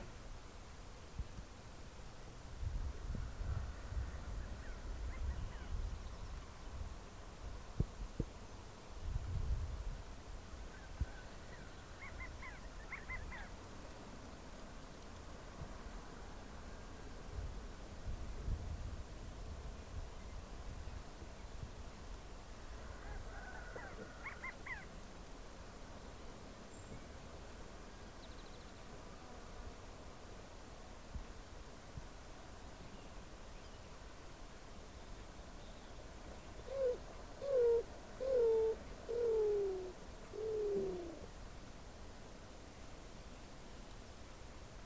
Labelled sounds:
Greater Roadrunner (Geococcyx californianus)
- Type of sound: song